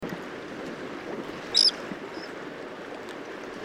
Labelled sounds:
Lesser Crested Tern (Thalasseus bengalensis)
- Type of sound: call
- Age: adult
- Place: Barr al Hikman: Shannah area, Oman
- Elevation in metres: 0
- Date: 2010-02-07 15:00
- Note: Birds seen, difficult to get a 100% correct recording: birds mingled with S. sandvicensis which has very similar calls. This rec. is certainly bengalensis though!